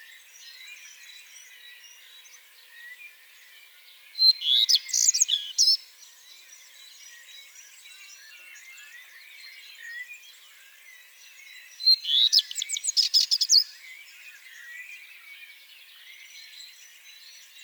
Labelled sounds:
Common Redstart (Phoenicurus phoenicurus)
- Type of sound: song